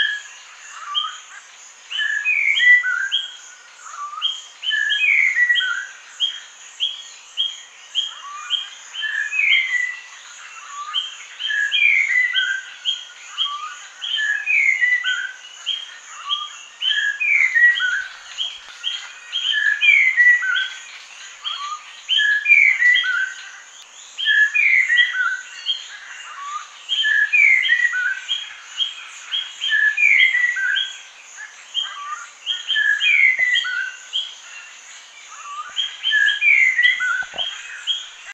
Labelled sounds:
Red-capped Robin-Chat (Cossypha natalensis)
- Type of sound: song